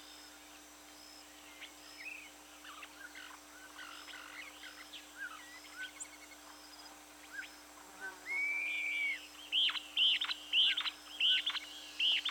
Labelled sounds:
Red-fan Parrot (Deroptyus accipitrinus)
- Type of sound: call